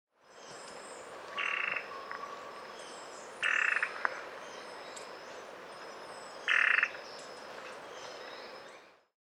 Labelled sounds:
Ochre-faced Tody-Flycatcher (Poecilotriccus plumbeiceps)
- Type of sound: call
- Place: Calilegua NP, Jujuy, Argentina
- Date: 2013-10-19 17:00